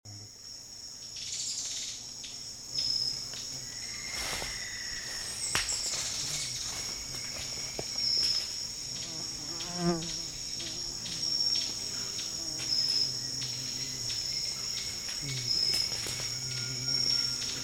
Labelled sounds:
Fiery Topaz (Topaza pyra)
- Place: PNN Chiribiquete, cunaré- Amú, Colombia
- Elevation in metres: 350
- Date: 2001-01-02